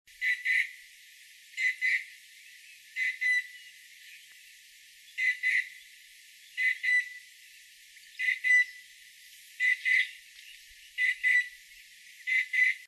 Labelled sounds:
Chestnut-winged Cuckoo (Clamator coromandus)
- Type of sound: song
- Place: Longdong GuangZhou, China
- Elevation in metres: 30
- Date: 2008-06-19 11:00